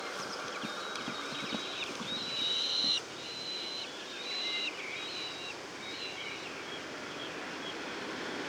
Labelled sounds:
Peregrine Falcon (Falco peregrinus)
- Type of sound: begging call, call, flight call
- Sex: male
- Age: juvenile
- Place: Haute-Isle, Val-d'Oise, Île-de-France, France
- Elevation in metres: 60
- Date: 2020-05-31 17:00